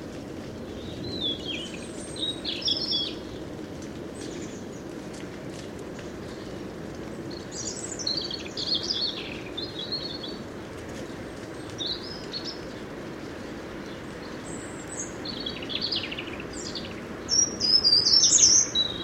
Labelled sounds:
Short-toed Treecreeper (Certhia brachydactyla)
- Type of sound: song